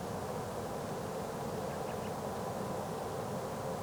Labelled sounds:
Ring Ouzel (Turdus torquatus)
- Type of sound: nocturnal flight call
- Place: Rochefort, Namur, Wallonie, Belgium
- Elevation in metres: 240
- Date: 2023-10-23 03:37